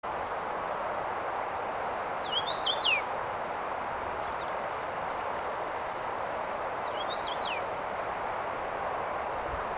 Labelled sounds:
Buff-bellied Pipit (Anthus rubescens)
- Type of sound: flight call
- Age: adult
- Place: Momskiy Natsional'nyy Ulus, Sakha Republic, Russian Federation
- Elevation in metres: 1200
- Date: 2021-06-28 07:00